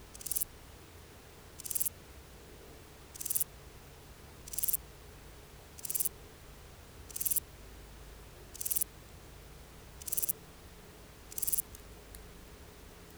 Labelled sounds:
Sardinian Straw Grasshopper (Euchorthippus sardous)
- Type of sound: calling song
- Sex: male
- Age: adult
- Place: Sardinia, Monte Escudo, Italy
- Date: 1999-08-23 00:30
- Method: studio recording
- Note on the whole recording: Calling song, specimen AO, 37°C